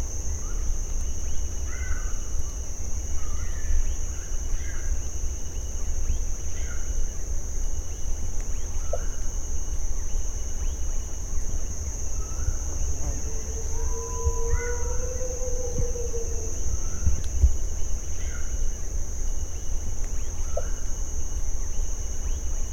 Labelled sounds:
Variegated Antpitta (Grallaria varia)
- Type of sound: song